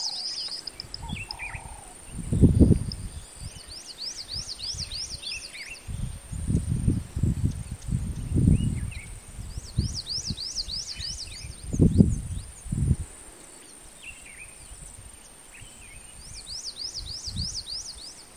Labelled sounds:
Cabanis's Bunting (Emberiza cabanisi)
- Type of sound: song
- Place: Choma, Southern, Zambia
- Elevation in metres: 1400
- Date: 2015-02-02 16:30
- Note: A single male bird recorded singing at the top of a large dead tree in the late afternoon. The call has not been altered in any way